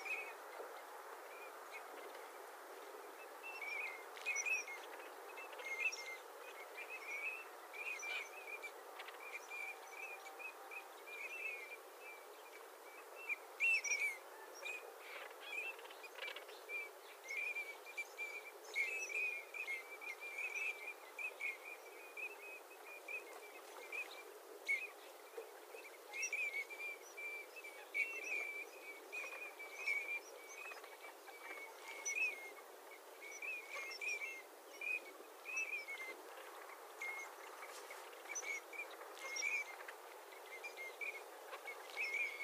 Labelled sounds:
Eurasian Teal (Anas crecca)